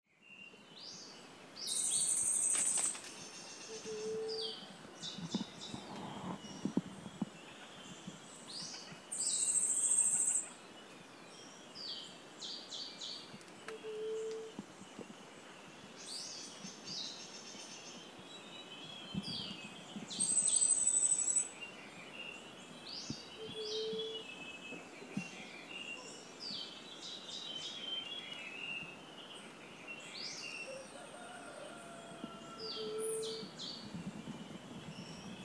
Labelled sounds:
Yellow-faced Grassquit (Tiaris olivaceus)
- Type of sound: song
- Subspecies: pusillus
- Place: Maldonado, Carchi, Ecuador
- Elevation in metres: 1900
- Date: 2014-08-23 07:30